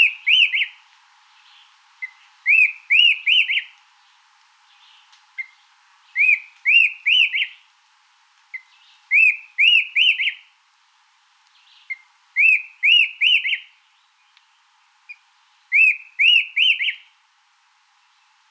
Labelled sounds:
Rufous-tailed Attila (Attila phoenicurus)
- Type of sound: song